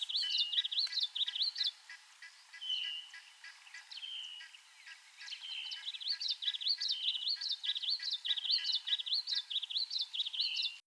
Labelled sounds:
Red-faced Crombec (Sylvietta whytii)
- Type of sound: song
- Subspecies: jacksoni
- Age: adult
- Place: Enashipai Resort, Lake Naivasha, Nakuru County, Kenya
- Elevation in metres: 1900
- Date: 2015-06-01 07:11
- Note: Singing in garden in lakeside resort. Possibly Brubru also calling in the background. Recording extracted from camera video. Amplified and high pass filters applied to reduce camera noise using Audacity